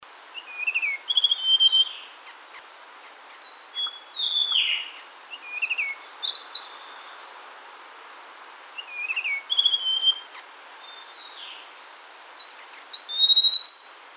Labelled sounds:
Mountain Tailorbird (Phyllergates cucullatus)
- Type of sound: song
- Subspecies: coronatus
- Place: Mt Bidoup peak, Vietnam
- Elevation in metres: 2300
- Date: 2014-03-06 08:37
- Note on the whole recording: Probably one of birds on XC200819